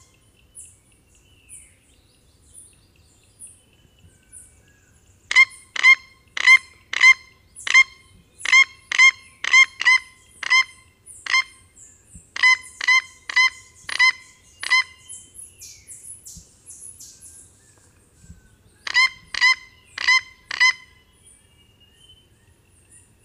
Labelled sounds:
Plate-billed Mountain Toucan (Andigena laminirostris)